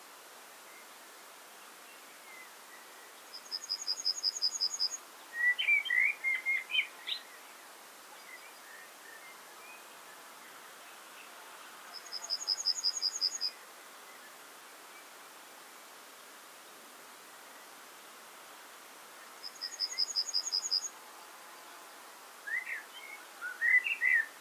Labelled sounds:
Common Blackbird (Turdus merula)
- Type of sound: song